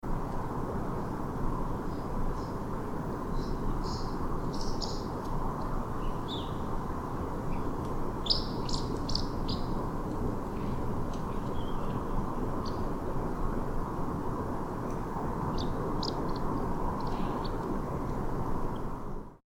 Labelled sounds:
Eurasian Woodcock (Scolopax rusticola)
- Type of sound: call, flight call
- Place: Pihlajamäki, Helsinki, Uusimaa, Finland
- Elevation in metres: 40
- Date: 2021-04-14 21:57